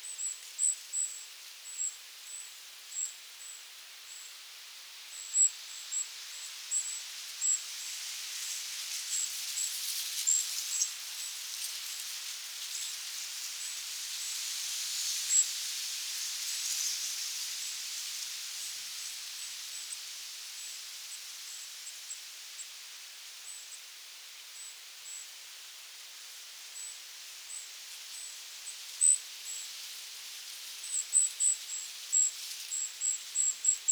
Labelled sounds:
Goldcrest (Regulus regulus)
- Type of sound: call
- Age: adult
- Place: Nemuro City Meiji Park, Hokkaido, Japan
- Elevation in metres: 10
- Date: 2023-12-17 12:00